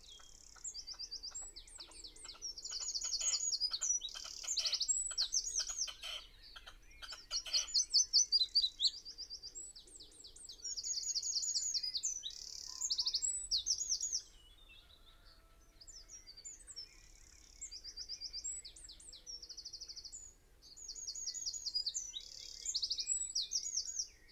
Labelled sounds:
Willow Warbler (Phylloscopus trochilus)
- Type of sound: song